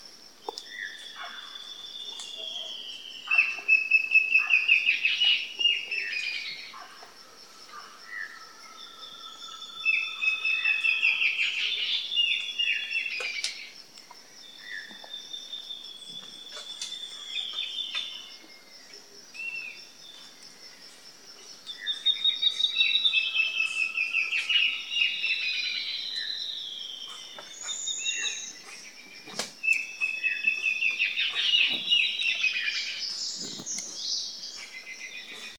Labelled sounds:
Manicore Warbling Antbird (Hypocnemis rondoni)
- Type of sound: song